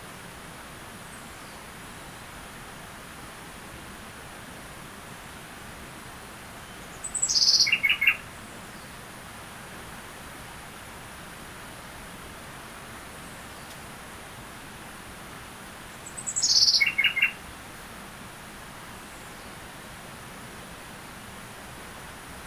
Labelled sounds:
Bay Wren (Cantorchilus nigricapillus)